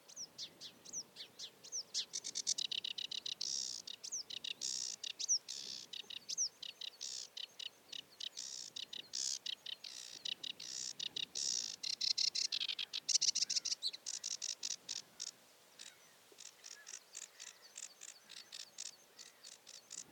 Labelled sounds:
Sedge Warbler (Acrocephalus schoenobaenus)
- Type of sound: song
- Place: Arrondissement de Cherbourg (near Vicq-sur-Mer), Manche, Normandy, France
- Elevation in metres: 0
- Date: 2022-05-22 09:00